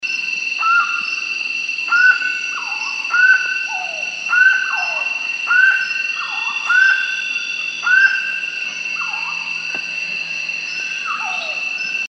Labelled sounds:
Shovel-billed Kookaburra (Clytoceyx rex)
- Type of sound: song
- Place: Ok Ma road, Tabubil, Western Province, Papua New Guinea
- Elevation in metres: 700
- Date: 2007-06-19 06:22